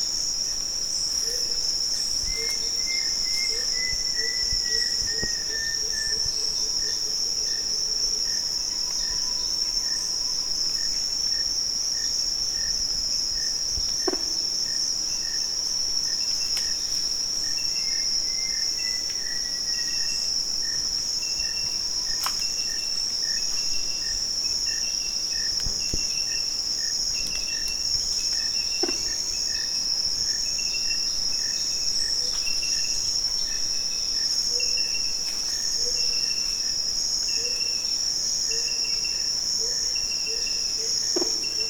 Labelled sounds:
Green-breasted Pitta (Pitta reichenowi)
- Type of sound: call